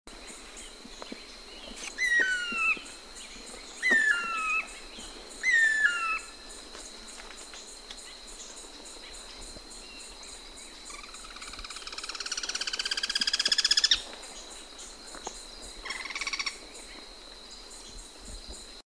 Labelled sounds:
Guira Cuckoo (Guira guira)
- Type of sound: call
- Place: PROCOSARA, PN San Rafael, Paraguay
- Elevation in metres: 300
- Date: 2007-03-18
- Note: 2 call types: score for first. other: rattle increasing in pitch and volume